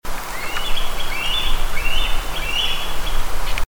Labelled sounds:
Bald Eagle (Haliaeetus leucocephalus)
- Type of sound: call
- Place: Mt Warburton Pike, Saturna Island, BC, Canada
- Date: 2012-08-22 11:55
- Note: immature Recorded on a Marantz PMD661 recorder using a Sennheiser ME66 microphone